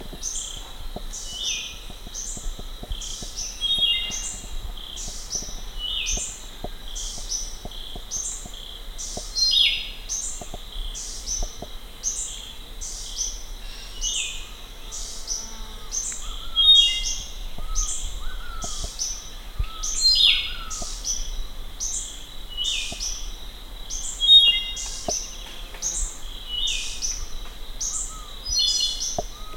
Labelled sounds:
Andean Solitaire (Myadestes ralloides)
- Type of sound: song
- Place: Otun Quimbaya, Colombia
- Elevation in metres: 2000
- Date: 2016-01-31 08:30